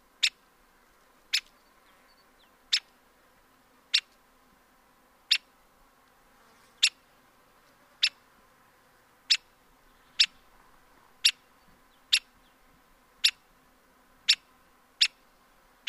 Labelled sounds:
White-winged Woodpecker (Dendrocopos leucopterus)
- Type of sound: call